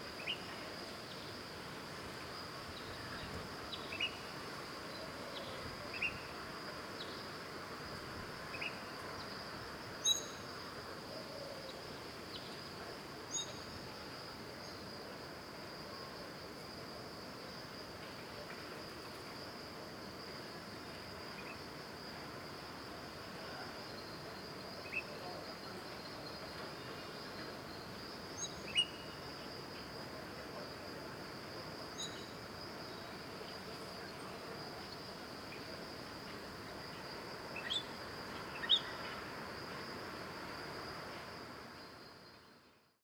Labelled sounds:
Red-billed Starling (Spodiopsar sericeus)